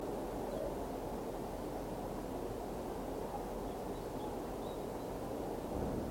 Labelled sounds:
European Robin (Erithacus rubecula)
- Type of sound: flight call
- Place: Amsterdam, Amsterdam, Noord-Holland, Netherlands
- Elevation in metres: 10
- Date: 2016-03-11 21:00
- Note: 21:00